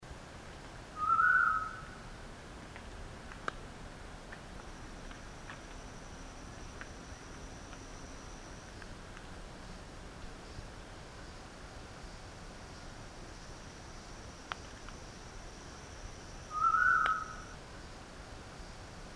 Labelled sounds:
Thicket Tinamou (Crypturellus cinnamomeus)
- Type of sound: song
- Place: Rancho Cielito, Tamaulipas, Mexico
- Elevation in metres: 140
- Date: 1989-08-09